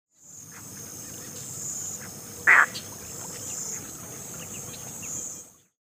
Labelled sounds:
Yellow-crowned Night Heron (Nyctanassa violacea)
- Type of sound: flight call
- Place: Gator Creek, Merritt Island NWR, Brevard County, Florida, United States
- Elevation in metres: 0
- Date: 2016-08-14 07:46
- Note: immature, hidden when called but I think it was in flight